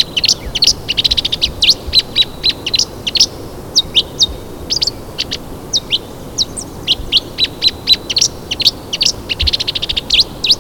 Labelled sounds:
Citron-headed Yellow Finch (Sicalis luteocephala)
- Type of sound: song